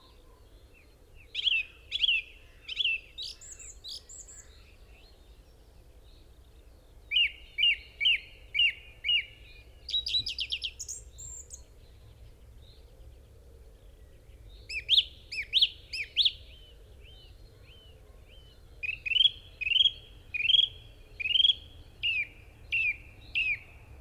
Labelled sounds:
Song Thrush (Turdus philomelos)
- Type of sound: song